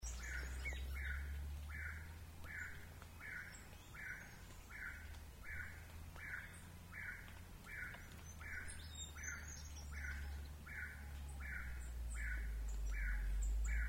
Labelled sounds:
Tawny-breasted Tinamou (Nothocercus julius)
- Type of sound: song
- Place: BioAndina Reserve entrance Road, Guasca, Cundinamarca, Colombia
- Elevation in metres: 2800
- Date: 2013-06-14 08:00